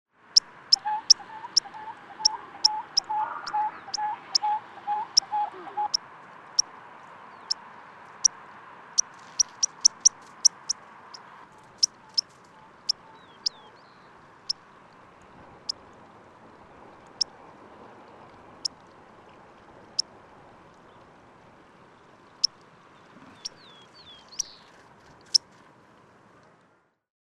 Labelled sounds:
Grey-flanked Cinclodes (Cinclodes oustaleti)
- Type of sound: Call
- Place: Embalse El Yeso, Región Metropolitana, Chile
- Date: 2018-11-30 12:00